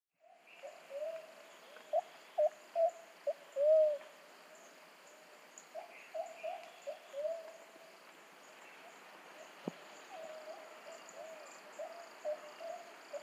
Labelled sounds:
Plumbeous Pigeon (Patagioenas plumbea)
- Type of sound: song
- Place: Caraguatatuba, Caraguatatuba, State of São Paulo, Brazil
- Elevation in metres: 600
- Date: 2014-07-26 09:30